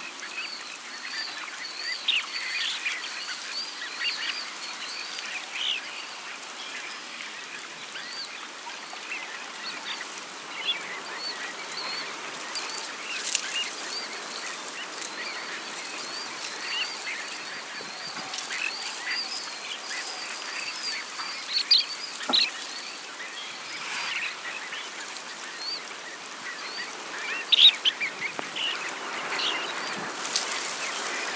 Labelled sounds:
Dunlin (Calidris alpina)
- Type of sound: call